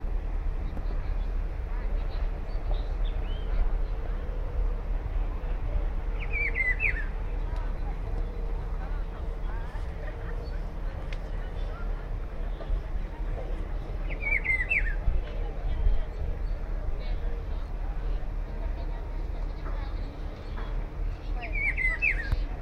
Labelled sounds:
Rufous-browed Peppershrike (Cyclarhis gujanensis)
- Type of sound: pitangus sulphuratus, persona hablando
- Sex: male
- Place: Villa Carlos Paz, Córdoba, Argentina
- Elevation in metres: 700
- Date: 2016-10-26 20:24
- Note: La grabacion no fue modificada. Se lo encontro sobre el bosque chaqueño a 1,50 metros aproximadamente con respecto del suelo. Segunda estacion del via crusis (Cerro de la Cruz). Poseia una coloracion verde oliva en su zona dorsal. ceja color rojiza, garganta y pecho de color amarillo, pico grueso